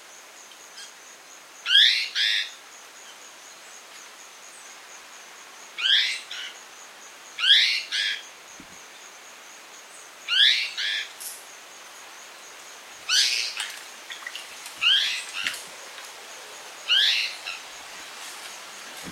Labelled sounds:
Lesser Kiskadee (Philohydor lictor)
- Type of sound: song